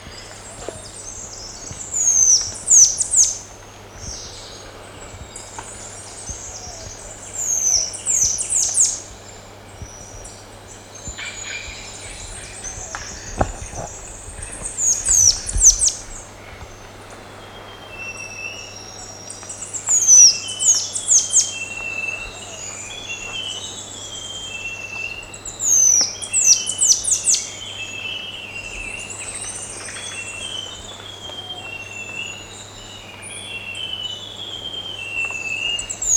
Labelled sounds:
Montane Woodcreeper (Lepidocolaptes lacrymiger)
- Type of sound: song
- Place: Bellavista Research Station, Mindo, Ecuador
- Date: 2002-10-02 07:20
- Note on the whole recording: Perch height 20 m. Distance to mike: 10 m. long series of songs. Habitat: Montane forest (>1000 m asl). Ref: EC04A80